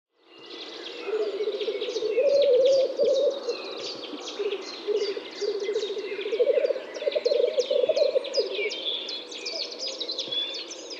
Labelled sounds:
Black Grouse (Lyrurus tetrix)
- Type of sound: song
- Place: Le Dévoluy, Hautes-Alpes, Provence-Alpes-Côte d'Azur, France
- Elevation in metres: 1000
- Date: 2011-05-17